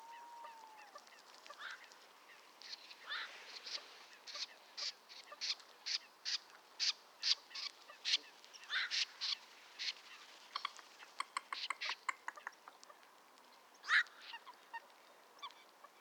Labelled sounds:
Common Snipe (Gallinago gallinago)
- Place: Sainte-Gemmes-sur-Loire, Maine-et-Loire, Pays de la Loire, France
- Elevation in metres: 20
- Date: 2021-03-21 22:30